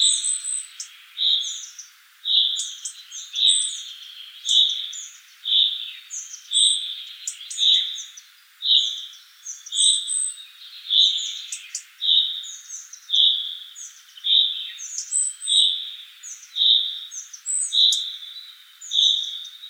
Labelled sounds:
Spotted Flycatcher (Muscicapa striata)